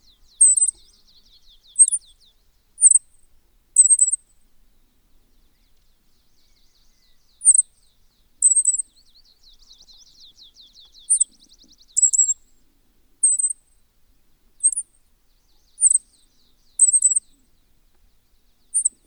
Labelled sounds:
Black-masked Finch (Coryphaspiza melanotis)